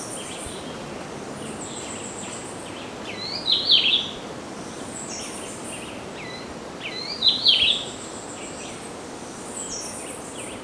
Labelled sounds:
Puerto Rican Vireo (Vireo latimeri)
- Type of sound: song